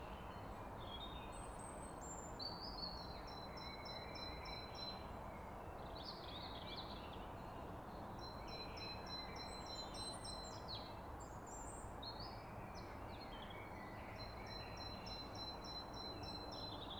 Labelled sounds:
Great Tit (Parus major)
- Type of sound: song
- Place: Rosny-sous-Bois, Seine-Saint-Denis, Île-de-France, France
- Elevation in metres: 80
- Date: 2018-03-14 06:00
- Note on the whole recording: Urban setting at dawn Parus major song with Erithacus rubecula in between and Turdus merula in the background